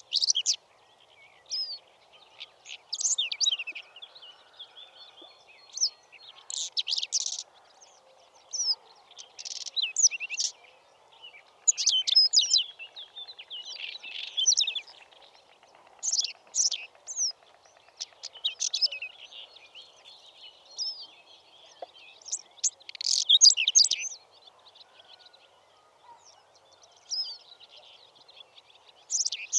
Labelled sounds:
Whinchat (Saxicola rubetra)
- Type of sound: song